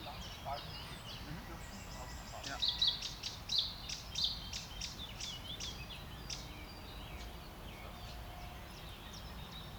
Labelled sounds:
Cetti's Warbler (Cettia cetti)
- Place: Mainz-Bingen (near Ingelheim am Rhein), Darmstadt, Rhineland-Palatinate, Germany
- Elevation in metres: 80
- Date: 2022-05-02 11:00
- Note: this was recorded at an area where at least one adult male Cetti`s Warbler is present. The song of this male bird is well known, but this call (?) was very different